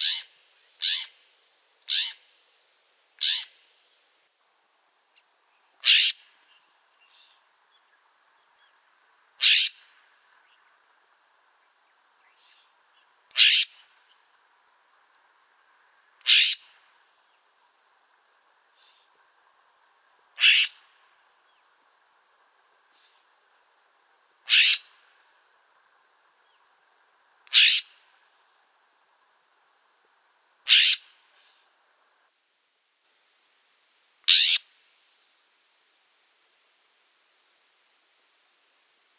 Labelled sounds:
California Scrub Jay (Aphelocoma californica)
- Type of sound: call